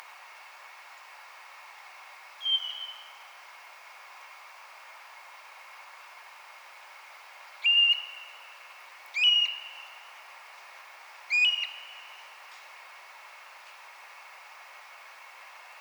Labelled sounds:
European Golden Plover (Pluvialis apricaria)
- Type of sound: nocturnal flight call
- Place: Bremerhaven, Bremen, Germany
- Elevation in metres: 10
- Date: 2022-10-04 02:30